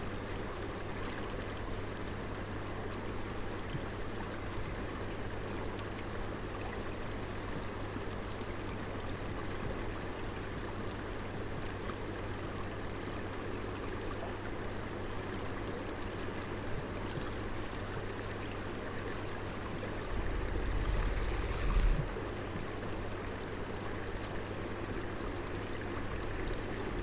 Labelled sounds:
Hazel Grouse (Tetrastes bonasia)
- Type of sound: song